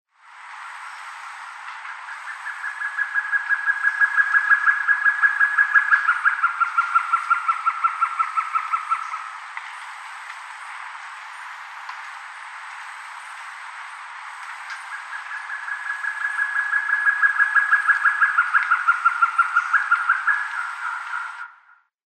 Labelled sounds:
Guianan Trogon (Trogon violaceus)
- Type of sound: song
- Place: Junglaven area, Amazonas 100 -, Venezuela
- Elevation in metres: 300
- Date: 1993-11-01